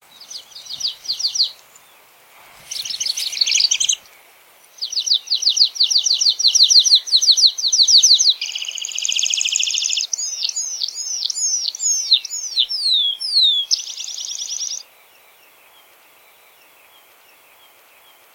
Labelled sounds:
Red-throated Pipit (Anthus cervinus)
- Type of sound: song
- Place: Vardö, Varanger peninsula, Norway
- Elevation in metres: 10
- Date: 2012-06-05 07:00